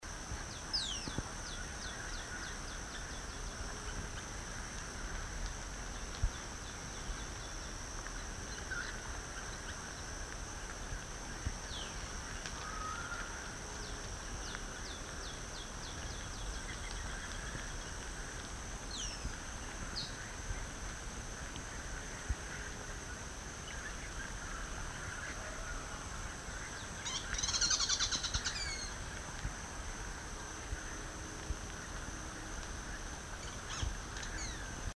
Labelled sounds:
Rose-throated Becard (Pachyramphus aglaiae)
- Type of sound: call
- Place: Rancho Cielito, Tamaulipas, Mexico
- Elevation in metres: 140
- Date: 1991-08-05
- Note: Natural calls from pair